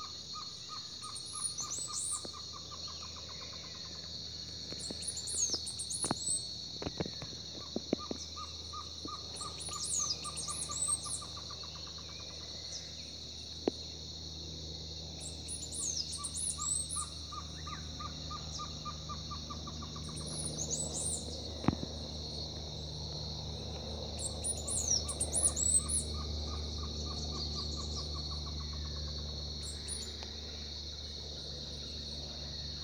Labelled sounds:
Black-headed Brushfinch (Arremon atricapillus)
- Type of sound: song